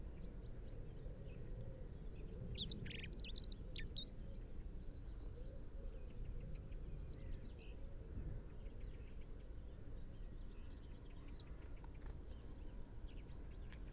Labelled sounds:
Dunnock (Prunella modularis)
- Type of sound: song
- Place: Ryedale District (near West Lutton), North Yorkshire, England, United Kingdom
- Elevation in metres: 90
- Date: 2016-02-21 07:07